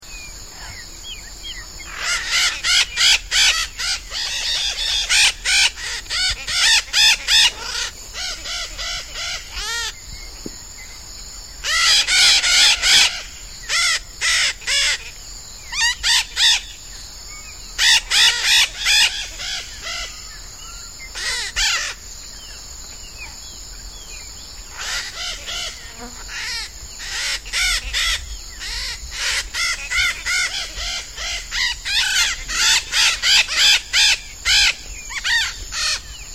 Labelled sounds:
Red-shouldered Macaw (Diopsittaca nobilis)
- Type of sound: call
- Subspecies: southern
- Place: Estancia Las Madres, Santa Cruz, Bolivia
- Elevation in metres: 500
- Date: 1994-03-11 18:10
- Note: One pair nearby, and a pair in another tree. Near the house